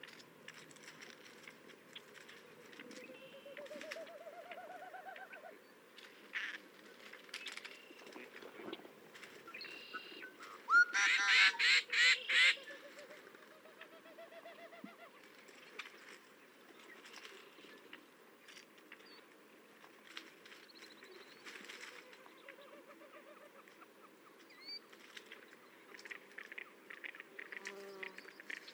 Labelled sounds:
Yellow-headed Blackbird (Xanthocephalus xanthocephalus)